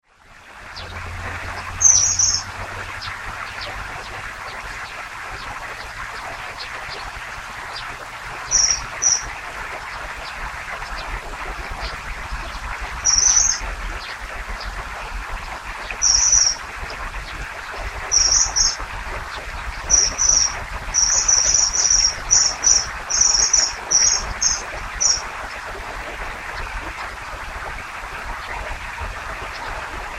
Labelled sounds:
Common Kingfisher (Alcedo atthis)
- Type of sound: call
- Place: Zlatinata, Strelcha, Pazardzhik Province, Bulgaria
- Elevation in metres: 480
- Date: 2015-08-04 17:13